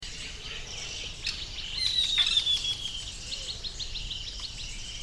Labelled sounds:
Spectacled Weaver (Ploceus ocularis)
- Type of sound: call
- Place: South Luangwa National Park Home, Zambia
- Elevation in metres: 520
- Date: 2007-03-02 07:15